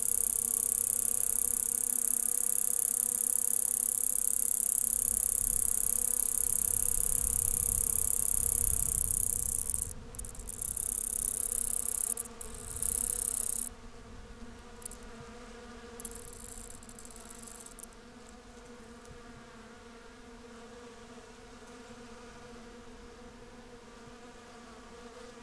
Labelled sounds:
Heath Bushcricket (Gampsocleis glabra)
- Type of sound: calling song